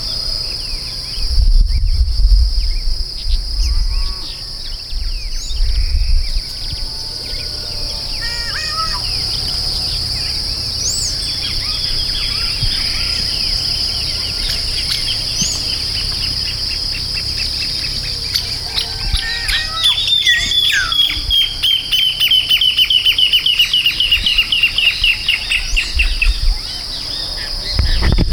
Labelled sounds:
Solitary Cacique (Cacicus solitarius)
- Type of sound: song